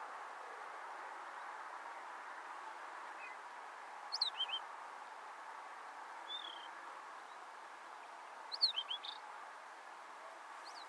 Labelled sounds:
Buff-streaked Chat (Campicoloides bifasciatus)
- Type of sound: song